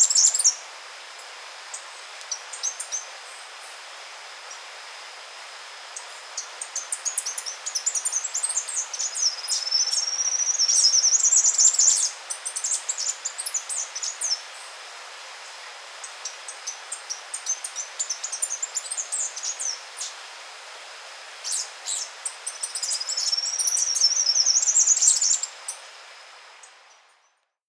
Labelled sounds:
Three-striped Warbler (Basileuterus tristriatus)
- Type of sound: song